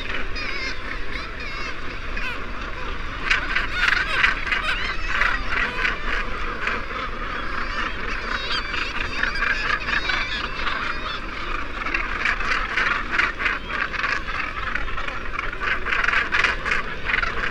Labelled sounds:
Northern Gannet (Morus bassanus)